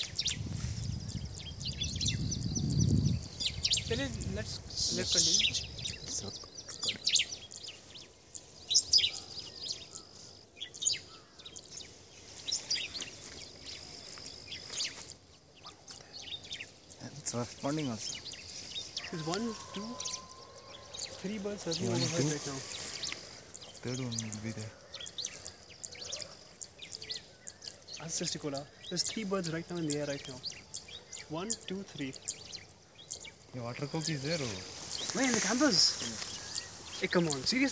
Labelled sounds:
Bristled Grassbird (Schoenicola striatus)
- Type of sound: flight call